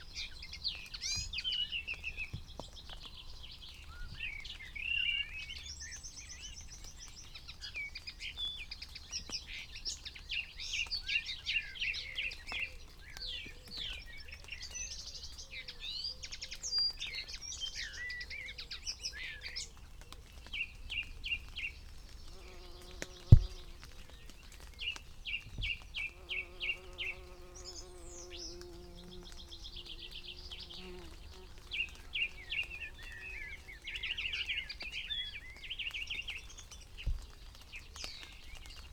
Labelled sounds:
Common Linnet (Linaria cannabina)
- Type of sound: song